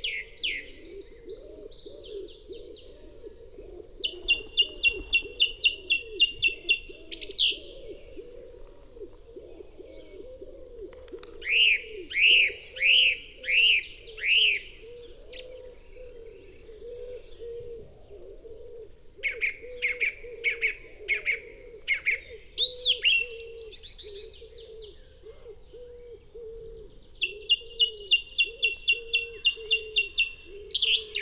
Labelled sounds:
Song Thrush (Turdus philomelos)